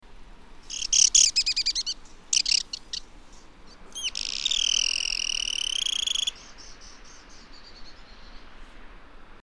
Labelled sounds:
Ash-breasted Tit-Tyrant (Anairetes alpinus)
- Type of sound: call
- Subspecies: alpinus
- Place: Abra Malaga, Cusco, Peru
- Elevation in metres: 4100
- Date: 2011-03-23 12:20
- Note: calls from a pair of birds in response to playback